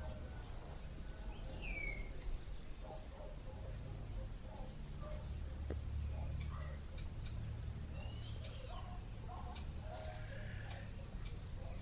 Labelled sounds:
Spotless Starling (Sturnus unicolor)